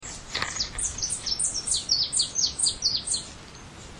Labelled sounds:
Saffron Finch (Sicalis flaveola)
- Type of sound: song
- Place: Banhado do Maçarico, Rio Grande, Rio Grande do Sul, Brazil
- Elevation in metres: 12
- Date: 2011-12-17 12:00